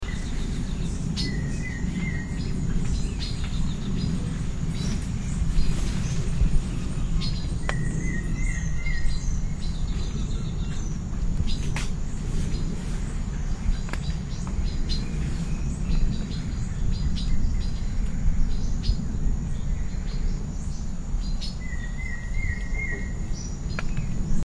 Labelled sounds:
White-shouldered Antbird (Percnostola melanoceps)
- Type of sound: song
- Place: Amazonas, Peru
- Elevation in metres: 200
- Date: 2006-09-20 08:00